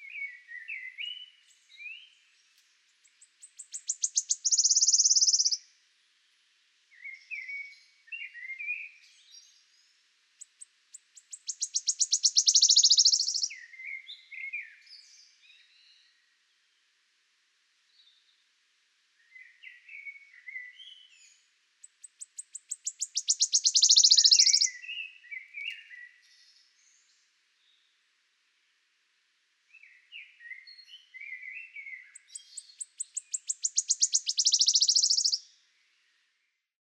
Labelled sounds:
Wood Warbler (Phylloscopus sibilatrix)
- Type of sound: song